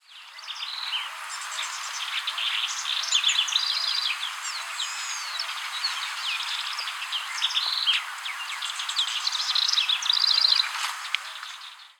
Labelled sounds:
House Wren (Troglodytes aedon)
- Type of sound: song
- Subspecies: chilensis
- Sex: male
- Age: adult
- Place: Lampa, Chacabuco, Región Metropolitana, Chile
- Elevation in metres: 480
- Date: 2011-09-10 13:30
- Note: _DSC2852 - Chercan Puente Negro 2011.wav